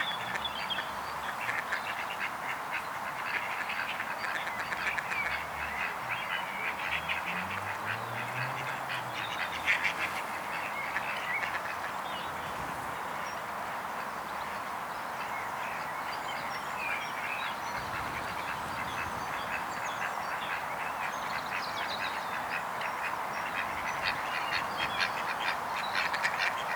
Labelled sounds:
Mallard (Anas platyrhynchos)
- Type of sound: call